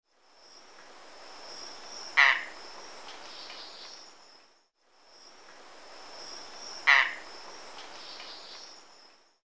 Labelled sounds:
Golden-winged Manakin (Masius chrysopterus)
- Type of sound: song
- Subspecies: coronulatus
- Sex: male
- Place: Nariño: La Planada, Colombia
- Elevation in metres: 1850